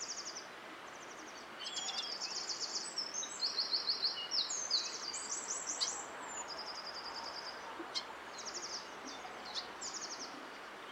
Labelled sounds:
Common Starling (Sturnus vulgaris)